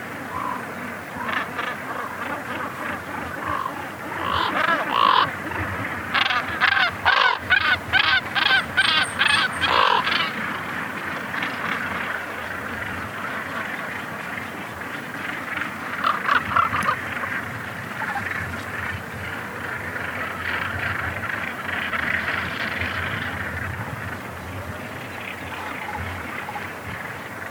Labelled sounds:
Northern Gannet (Morus bassanus)
- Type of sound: call